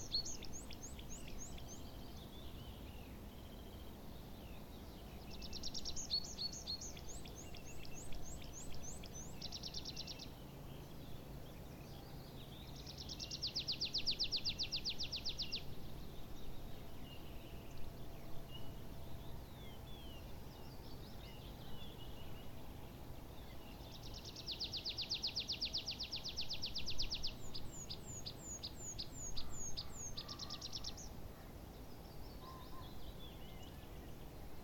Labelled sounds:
Tree Pipit (Anthus trivialis)
- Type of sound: song